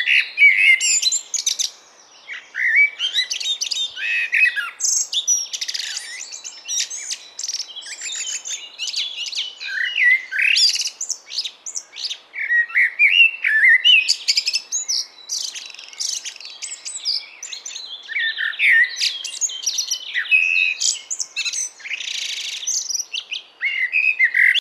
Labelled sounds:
Common Blackbird (Turdus merula)
- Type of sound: song